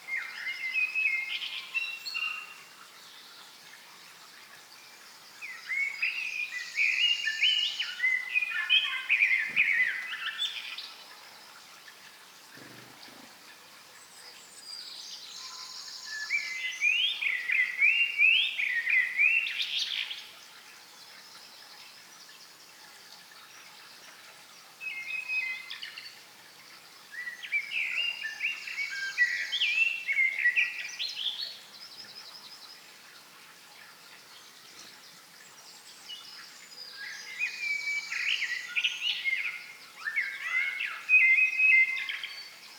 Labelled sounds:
Common Blackbird (Turdus merula)
- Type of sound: song